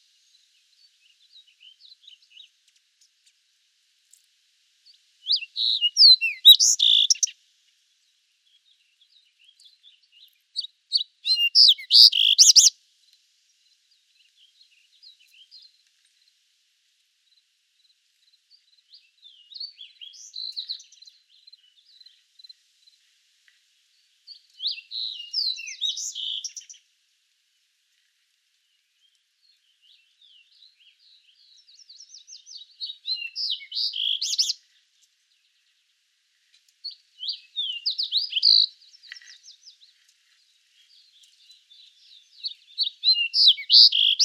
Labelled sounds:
Slate-colored Fox Sparrow (Passerella schistacea)